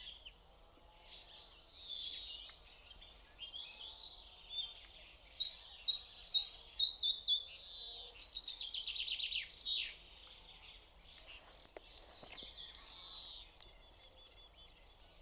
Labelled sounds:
Red-breasted Flycatcher (Ficedula parva)
- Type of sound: song